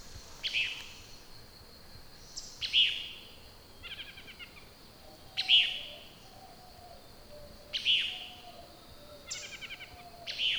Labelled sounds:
Cassin's Kingbird (Tyrannus vociferans)
- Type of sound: call